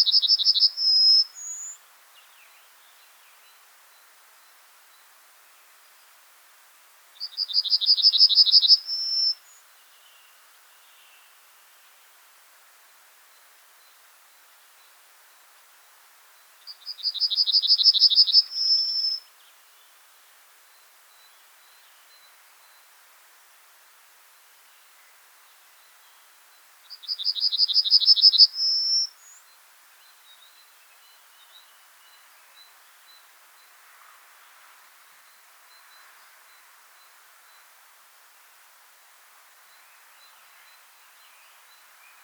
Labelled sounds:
Yellowhammer (Emberiza citrinella)
- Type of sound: song